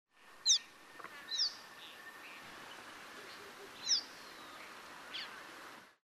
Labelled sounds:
Lesser Striped Swallow (Cecropis abyssinica)
- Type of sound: call
- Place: Spioenkop Dam area, Kwazulu-Natal, South Africa
- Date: 2014-10-27 14:00